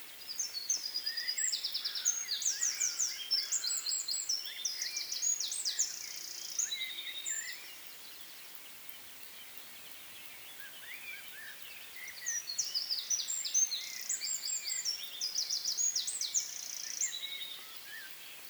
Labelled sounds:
Eurasian Wren (Troglodytes troglodytes)
- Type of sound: song